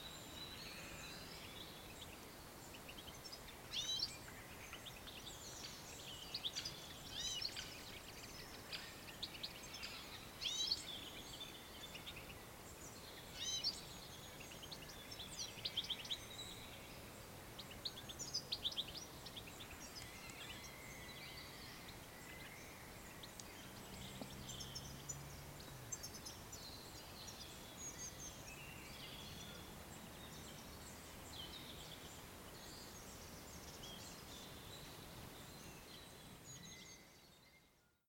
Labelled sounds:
European Goldfinch (Carduelis carduelis)
- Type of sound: song